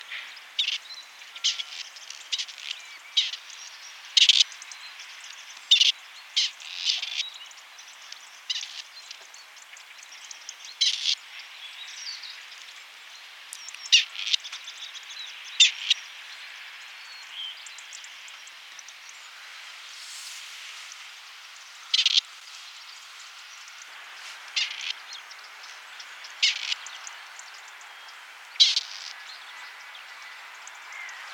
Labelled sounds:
Grey Partridge (Perdix perdix)
- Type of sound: call
- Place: Arrondissement de la Rochelle (near Les Portes-en-Ré), Charente-Maritime, Nouvelle-Aquitaine, France
- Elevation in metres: 0
- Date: 2023-11-23 15:00